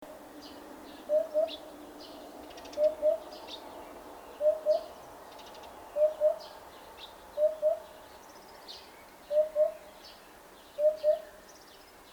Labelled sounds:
Eurasian Hoopoe (Upupa epops)
- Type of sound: song
- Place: Hurbanovo, Komárno, Nitra Region, Slovakia
- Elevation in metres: 6
- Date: 2013-05-26 06:00